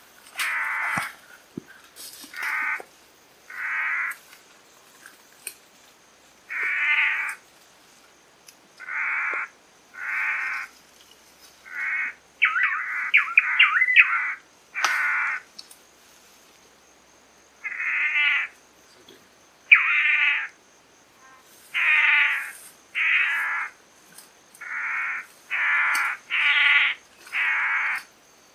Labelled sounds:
Blue Manakin (Chiroxiphia caudata)
- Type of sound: song
- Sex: male
- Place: Antonina, Parana Pousada Vila Flor Sede Orninthos, Brazil
- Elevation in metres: 70
- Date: 2019-04-16 14:37